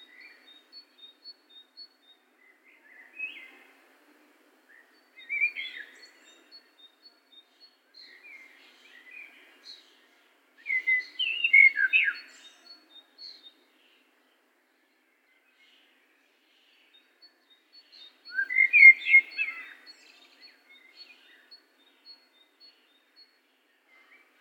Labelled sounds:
Common Blackbird (Turdus merula)